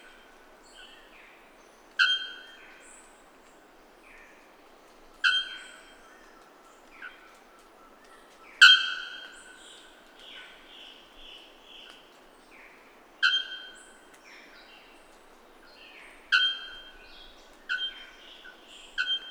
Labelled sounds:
Bare-throated Bellbird (Procnias nudicollis)
- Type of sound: canto